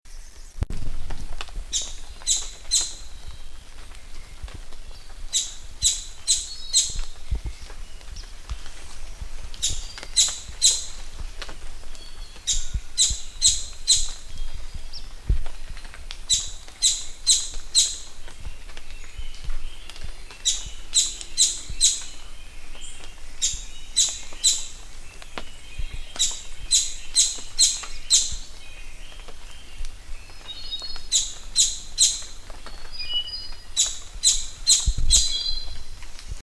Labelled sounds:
Streak-capped Treehunter (Thripadectes virgaticeps)
- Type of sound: song
- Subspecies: virgaticeps
- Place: Mindo, Pichincha, Ecuador
- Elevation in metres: 1500
- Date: 2005-06-01 6:30